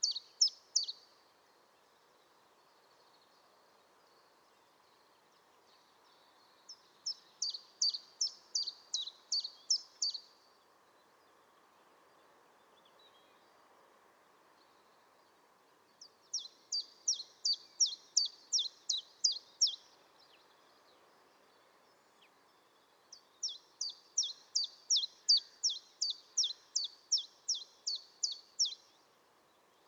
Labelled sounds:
Common Chiffchaff (Phylloscopus collybita)
- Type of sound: song